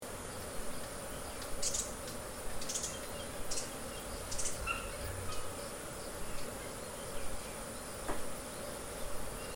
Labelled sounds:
Olive-bellied Sunbird (Cinnyris chloropygius)
- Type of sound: song
- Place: Lobeke National Park, Petite savanna, Cameroon
- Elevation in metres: 420
- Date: 2019-03-13 11:30
- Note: Probably same pair (XC485365)